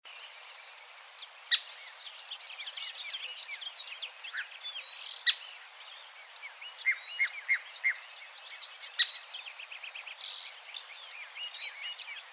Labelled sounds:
Scissor-tailed Flycatcher (Tyrannus forficatus)
- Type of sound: call
- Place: Uvalde, Uvalde, Texas, United States
- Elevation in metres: 340
- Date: 1997-04-13 07:00
- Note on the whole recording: Natural calls from a bird perched about 4m up on side of a Celtis along Nueces River